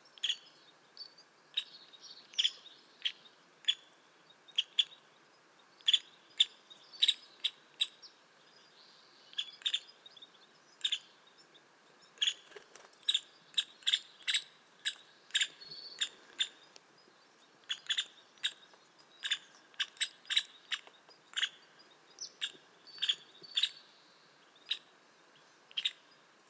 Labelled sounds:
Nuttall's Woodpecker (Dryobates nuttallii)
- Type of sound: call